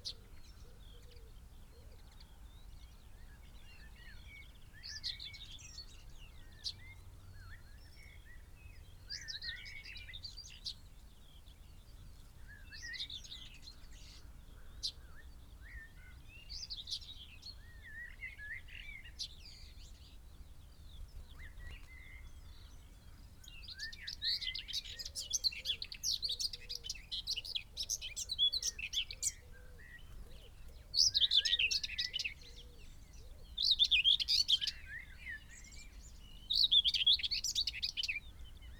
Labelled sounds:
Common Whitethroat (Curruca communis)
- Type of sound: song